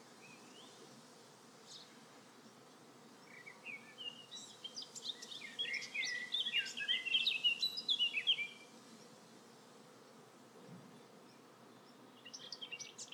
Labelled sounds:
Common Blackbird (Turdus merula)
- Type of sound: song